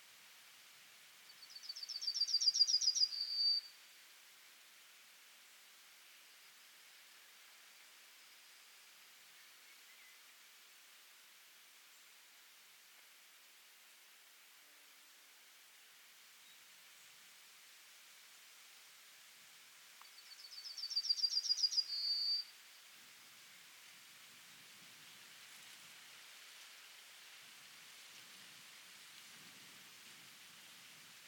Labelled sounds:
Yellowhammer (Emberiza citrinella)
- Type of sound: song